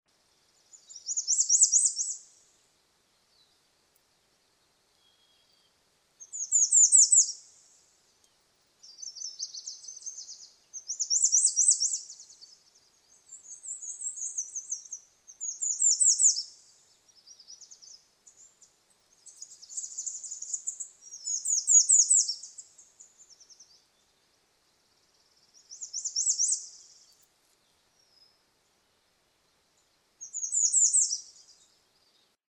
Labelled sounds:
American Redstart (Setophaga ruticilla)
- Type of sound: song
- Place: Point Pelee, ON, Canada
- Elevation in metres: 50
- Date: 2008-05-19